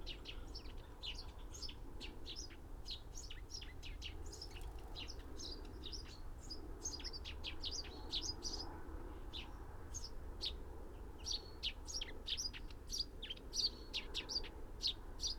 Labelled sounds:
Eurasian Tree Sparrow (Passer montanus)